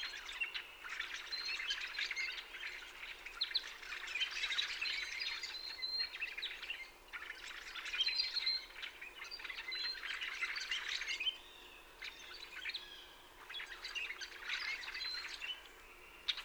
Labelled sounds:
Rusty Blackbird (Euphagus carolinus)
- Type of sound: song